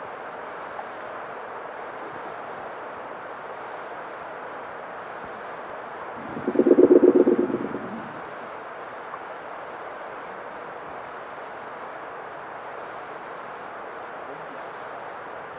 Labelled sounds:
Tawny-browed Owl (Pulsatrix koeniswaldiana)
- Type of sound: song